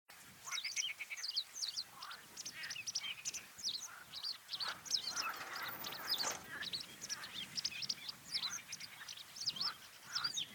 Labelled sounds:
White Wagtail (Motacilla alba)
- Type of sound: call, song
- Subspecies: ocularis
- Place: Topar lakes, Topar, Almaty Province, Kazakhstan
- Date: 2009-05-16 15:00